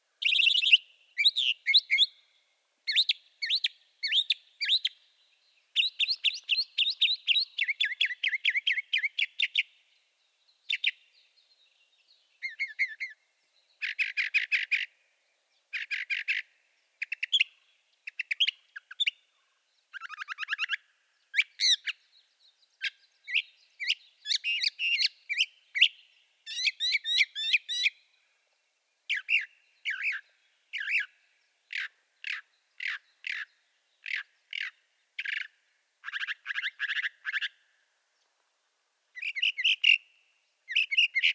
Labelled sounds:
Northern Mockingbird (Mimus polyglottos)
- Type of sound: song